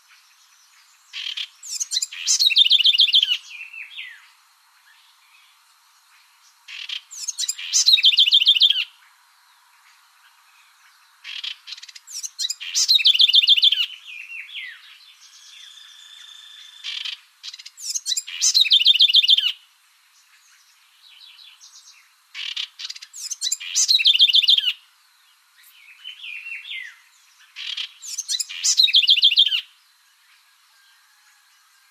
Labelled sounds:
House Wren (Troglodytes aedon)
- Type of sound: song
- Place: Vilcabamba, Loja, Ecuador
- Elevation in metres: 1500
- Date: 2014-12-17 07:00